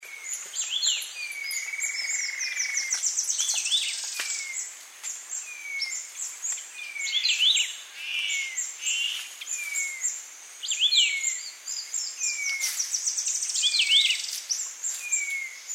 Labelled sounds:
Ash-winged Antwren (Euchrepomis spodioptila)
- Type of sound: song
- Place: ZF3, Km 41, Manaus, Brazil
- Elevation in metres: 130
- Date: 2015-09-09 11:00